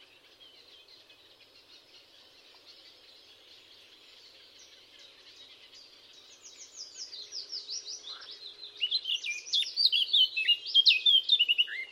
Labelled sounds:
Eurasian Blackcap (Sylvia atricapilla)
- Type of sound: song